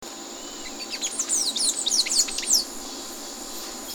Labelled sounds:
Palm Tanager (Thraupis palmarum)
- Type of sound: song
- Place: RPPN Estação Veracel, Porto Seguro, Bahia, Brazil
- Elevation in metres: 90
- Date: 2017-04-04 07:00
- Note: FCF2054 - Fonoteca Casa da Floresta